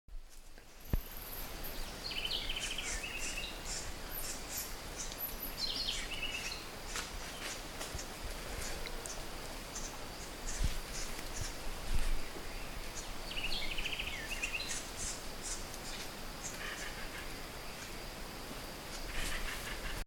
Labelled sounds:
Band-backed Wren (Campylorhynchus zonatus)
- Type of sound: call
- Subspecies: vulcanius
- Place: Fince de Santa Theresa del Mogoton, Nueva Segovia, Nicaragua
- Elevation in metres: 1500
- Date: 2016-06-16 08:00
- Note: Hoarse calls consistently are from the Campylorhynchus; the loud foreground wren is a Troglodytes aedon